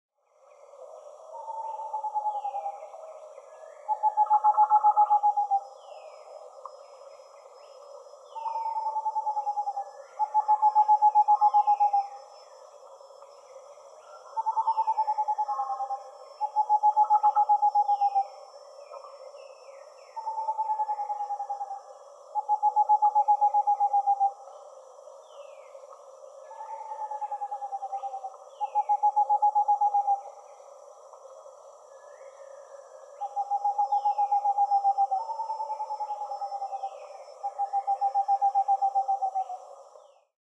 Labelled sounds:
Chestnut-winged Babbler (Cyanoderma erythropterum)
- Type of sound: call, song
- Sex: female
- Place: Blau trail. Taman Negara, Pahang, Malaysia
- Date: 2014-06-02 10:00